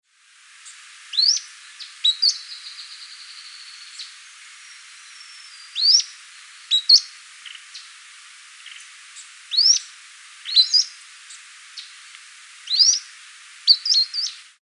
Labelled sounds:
Grey-bellied Spinetail (Synallaxis cinerascens)
- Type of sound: song
- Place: Reserva Yaguarundi, Misiones, Argentina
- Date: 2004-05-15